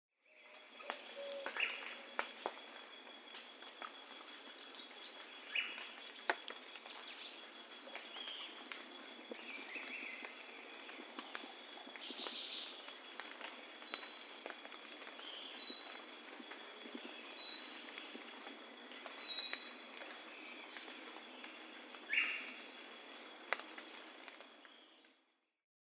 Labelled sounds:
Brazilian Laniisoma (Laniisoma elegans)
- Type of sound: song
- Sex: female
- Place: Parque Natural Augusto Rushi, São José dos Campos, SP, Brazil
- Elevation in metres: 750
- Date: 2015-08-23 09:00